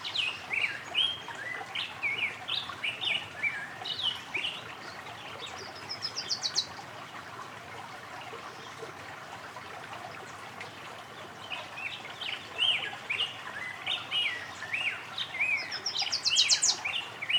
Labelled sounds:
Black-headed Grosbeak (Pheucticus melanocephalus)
- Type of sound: song